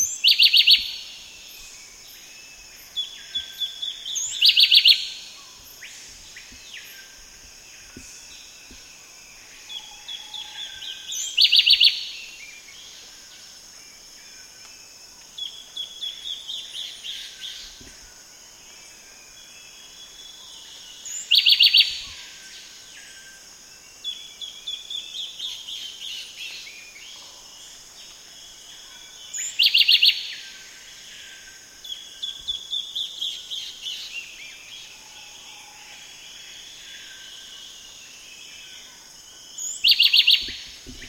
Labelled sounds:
White-breasted Wood Wren (Henicorhina leucosticta)
- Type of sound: song